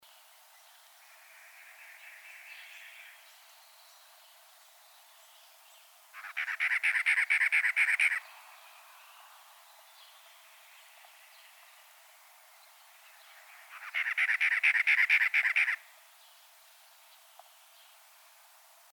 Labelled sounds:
Cactus Wren (Campylorhynchus brunneicapillus)
- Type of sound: song
- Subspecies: bryanti
- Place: San Telmo, Baja California, Mexico
- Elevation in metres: 100
- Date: 2006-05-08
- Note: individual No 2, 2nd cut